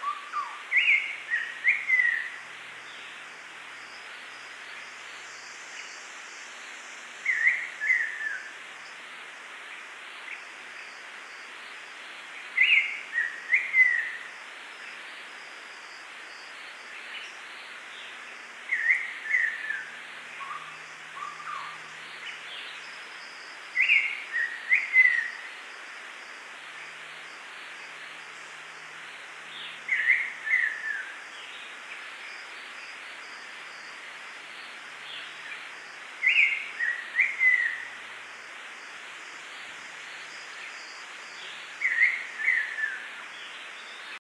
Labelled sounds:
Black-throated Grosbeak (Saltator fuliginosus)
- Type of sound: song